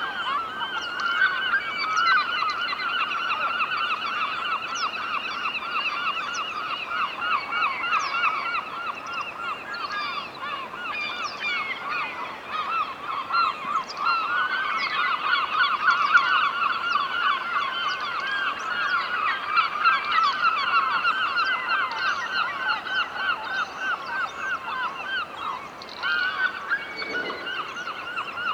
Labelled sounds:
European Herring Gull (Larus argentatus)
- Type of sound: nocturnal flight call